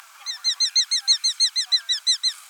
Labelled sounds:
Eurasian Hobby (Falco subbuteo)
- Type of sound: flight call
- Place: Wellin, Namur, Wallonie, Belgium
- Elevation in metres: 340
- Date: 2020-08-30 12:45